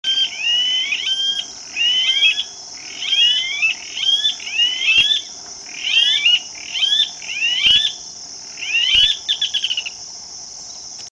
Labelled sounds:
Blackish Rail (Pardirallus nigricans)
- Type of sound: call
- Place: Brusque, Santa Catarina, Brazil
- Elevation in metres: 35
- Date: 2009-01-16 8:00